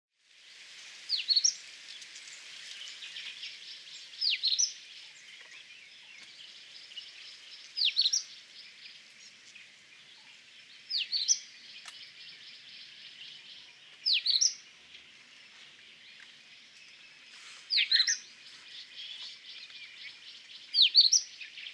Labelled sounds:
Indian Robin (Copsychus fulicatus)
- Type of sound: song
- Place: Yala National Park, Sri Lanka
- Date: 2016-03-26 8:00